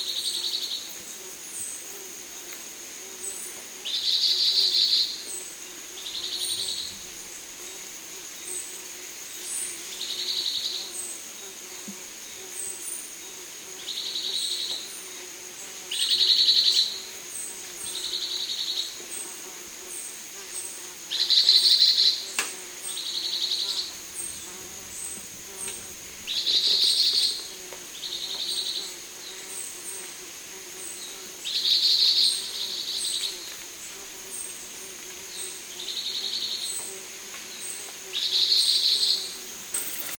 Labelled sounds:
Rufous-bellied Euphonia (Euphonia rufiventris)
- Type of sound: song